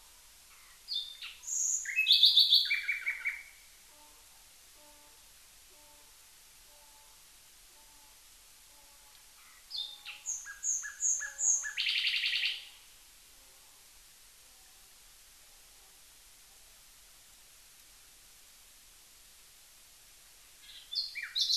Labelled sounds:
Common Nightingale (Luscinia megarhynchos)
- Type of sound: song